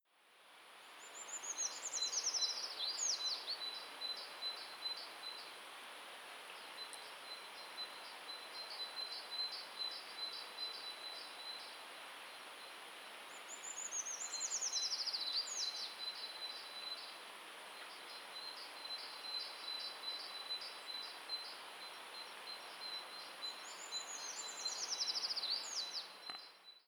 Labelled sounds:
Eurasian Treecreeper (Certhia familiaris)
- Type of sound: song
- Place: Joensuu, Joensuu, North Karelia, Finland
- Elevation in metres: 80
- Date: 2015-03-12 15:00
- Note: High pass filter for noise and enhanced audio volume